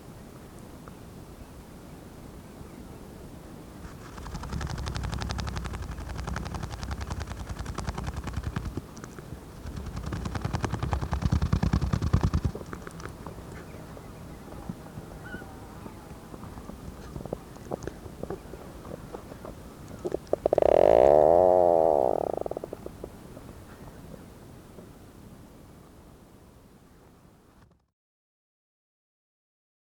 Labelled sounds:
Atlantic Puffin (Fratercula arctica)
- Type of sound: call